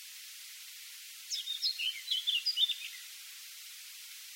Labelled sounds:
Eurasian Blackcap (Sylvia atricapilla)
- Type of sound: song
- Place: Bremerhaven, Bremen, Germany
- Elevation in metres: 10
- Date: 2021-05-12 02:30